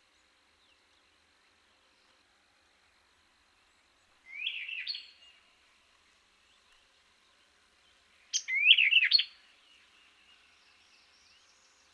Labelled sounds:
White-eyed Vireo (Vireo griseus)
- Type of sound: song